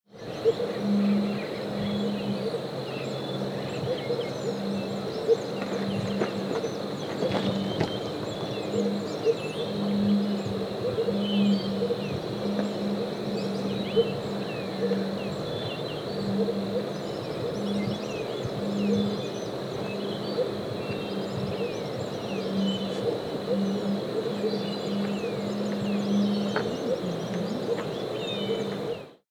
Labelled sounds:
Red-ruffed Fruitcrow (Pyroderus scutatus)